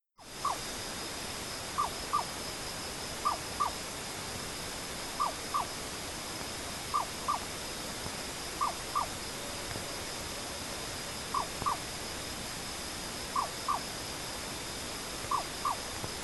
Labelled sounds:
Nubian Nightjar (Caprimulgus nubicus)
- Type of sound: song
- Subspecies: tamaricis
- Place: Dead Sea Region (near Ein Tamar), Be'er Sheva, South District, Israel
- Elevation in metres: -360
- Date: 2014-06-16 00:00
- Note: Listen to very soft, low-pitched 'ku-ku-ku' notes at 00:11, barely audible only from very close range